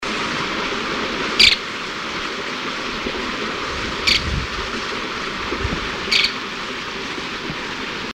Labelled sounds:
Streak-capped Treehunter (Thripadectes virgaticeps)
- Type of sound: alarm
- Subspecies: sumaco
- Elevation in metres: 2035
- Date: 1991-08-23 06:27